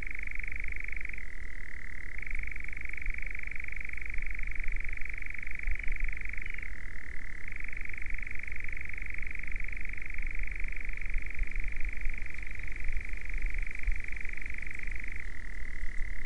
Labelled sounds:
European Nightjar (Caprimulgus europaeus)
- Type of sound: song